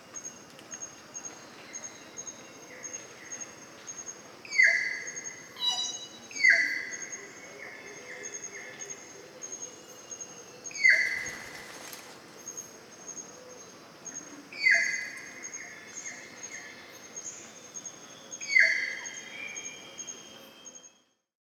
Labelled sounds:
Spangled Drongo (Dicrurus bracteatus)
- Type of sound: call